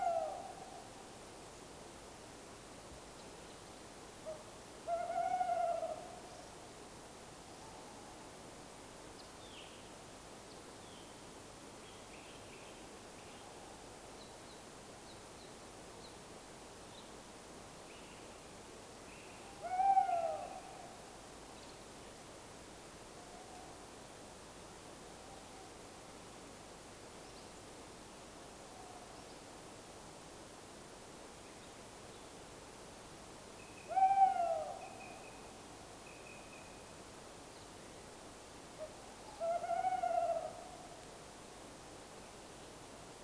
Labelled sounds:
Tawny Owl (Strix aluco)
- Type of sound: song